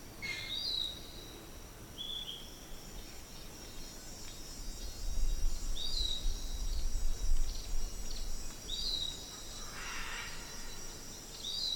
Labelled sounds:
Yellow-rumped Cacique (Cacicus cela)